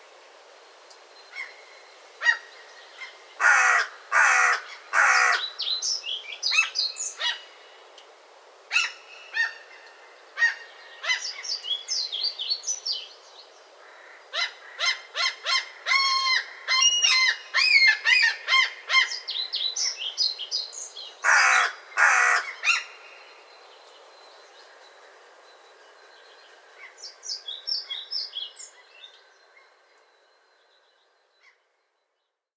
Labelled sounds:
Hooded Crow (Corvus cornix)
- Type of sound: call